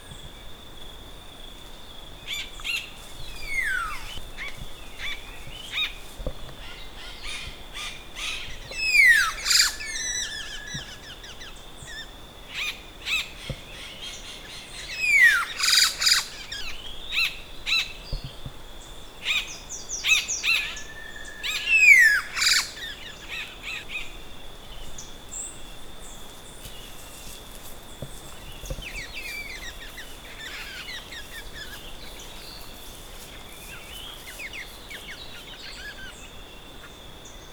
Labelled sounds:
Southern Mountain Cacique (Cacicus chrysonotus)
- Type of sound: song